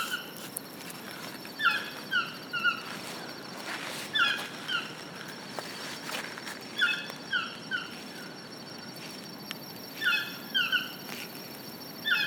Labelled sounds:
Yellow-throated Toucan (Ramphastos ambiguus)
- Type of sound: song